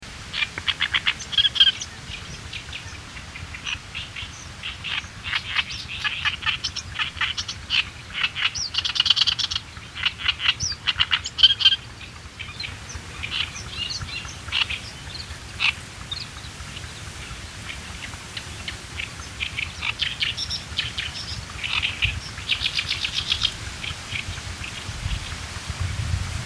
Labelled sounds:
Oriental Reed Warbler (Acrocephalus orientalis)
- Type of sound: song
- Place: Fujin Hei Yupao National Wetlands Park, Heilongjiang, China
- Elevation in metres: 60
- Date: 2012-07-03 16:00